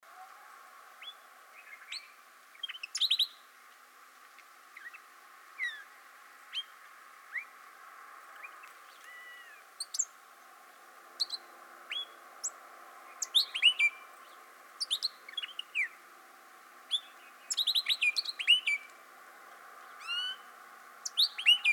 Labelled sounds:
Arabian Golden-winged Grosbeak (Rhynchostruthus percivali)
- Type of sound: song
- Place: Al Bahah, Al Mandaq, Al Bahah Province, Saudi Arabia
- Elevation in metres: 2100
- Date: 2021-11-29 11:44